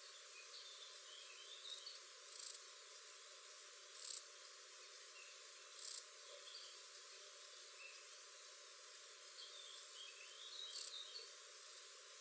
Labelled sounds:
Eurasian Blackcap (Sylvia atricapilla)
- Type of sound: song